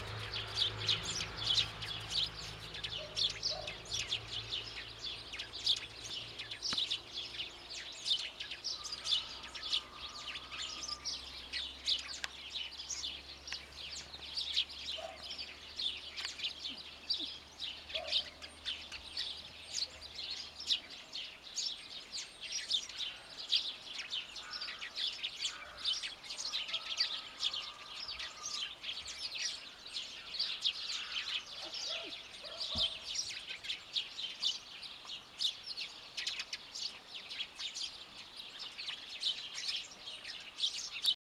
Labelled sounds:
Eurasian Tree Sparrow (Passer montanus)
- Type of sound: song